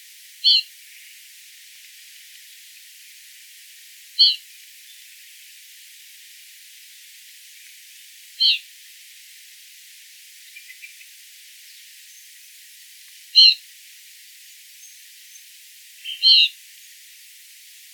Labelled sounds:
Shaft-tailed Whydah (Vidua regia)
- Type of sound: alarm call
- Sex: female
- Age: adult
- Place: City of Matlosana (near Klerksdorp), Southern DC, North West, South Africa
- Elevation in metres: 1400
- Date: 2020-06-25 09:30
- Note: Bird calling from thorn tree. Noise reduced. Intervals between some calls slightly reduced